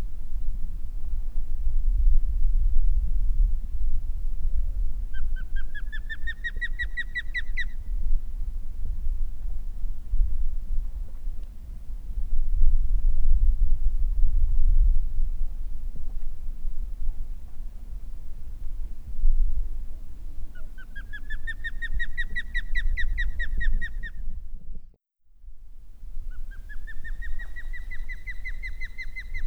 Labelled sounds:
Western Osprey (Pandion haliaetus)
- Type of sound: call